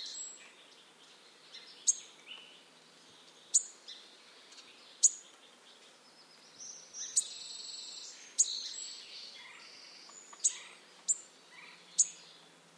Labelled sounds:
Lucy's Warbler (Leiothlypis luciae)